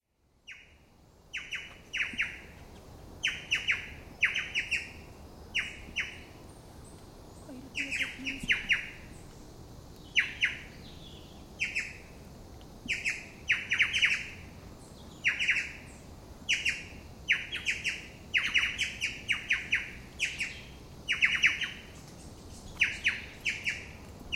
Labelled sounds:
Black-chested Jay (Cyanocorax affinis)
- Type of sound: call
- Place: Parque Metropolitano, Panama City, Panama
- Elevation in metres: 100
- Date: 2018-07-16 12:30